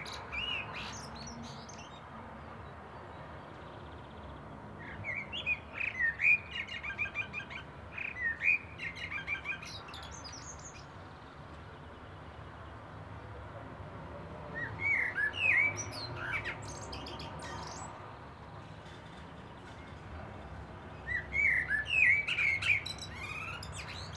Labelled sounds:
Common Blackbird (Turdus merula)
- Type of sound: song